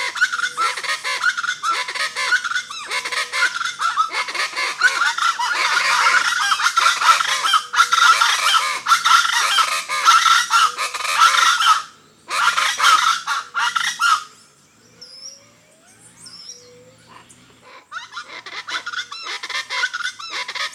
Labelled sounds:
Rufous-vented Chachalaca (Ortalis ruficauda)
- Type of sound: call